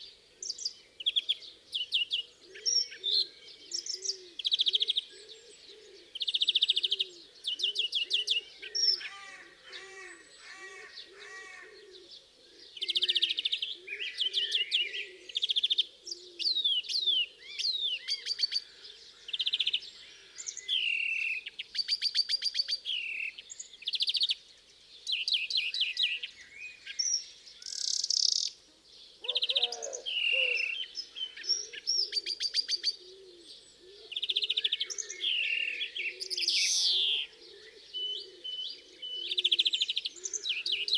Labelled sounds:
European Greenfinch (Chloris chloris)